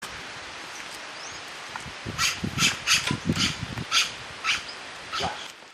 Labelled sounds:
Red-rumped Cacique (Cacicus haemorrhous)
- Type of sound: song
- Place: Juiz de Fora, Minas Gerais, Brazil
- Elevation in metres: 700
- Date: 2011-09-18 15:30